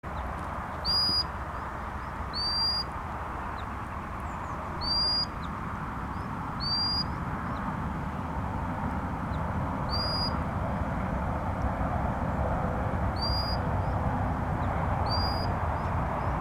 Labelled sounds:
Common Sandpiper (Actitis hypoleucos)
- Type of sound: alarm call
- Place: Gorod Novocheboksarsk, Chuvashia, Russian Federation
- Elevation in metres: 60
- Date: 2019-06-24 08:30